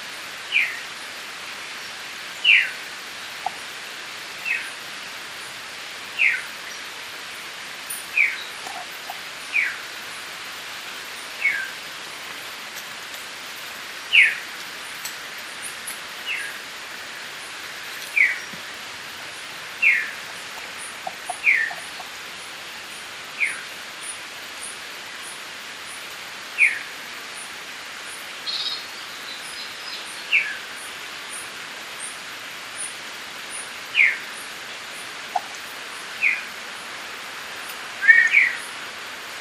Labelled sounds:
Veery (Catharus fuscescens)
- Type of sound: call